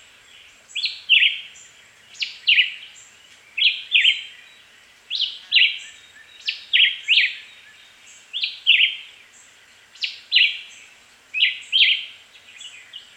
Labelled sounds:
Black-whiskered Vireo (Vireo altiloquus)
- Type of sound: song